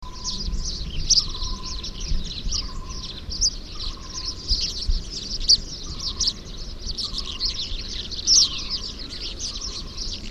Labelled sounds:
Nepal House Martin (Delichon nipalense)
- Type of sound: call
- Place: Mahananda WLS, West Bengal, India
- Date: 2006-01-16